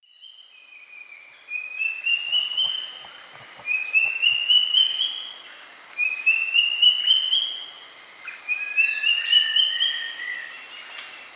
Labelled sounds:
Square-tailed Drongo-Cuckoo (Surniculus lugubris)
- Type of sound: song
- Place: Upper Plantation Area, Khao Nor Chu Chi, Thailand
- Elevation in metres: 170
- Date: 2014-05-16 17:30
- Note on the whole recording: Same bird as XC180197. Taxon is not yet clear on Fork-tailed Spit. This recording assumes resident species S.l. lugubris